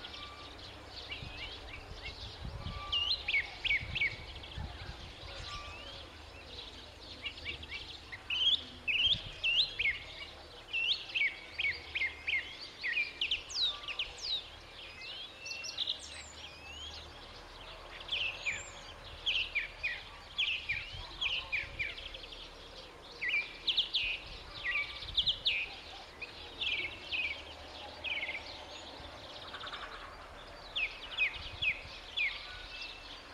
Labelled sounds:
Song Thrush (Turdus philomelos)
- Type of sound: song